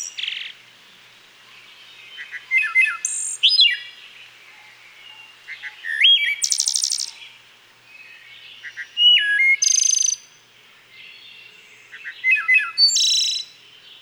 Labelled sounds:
Wood Thrush (Hylocichla mustelina)
- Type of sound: dawn song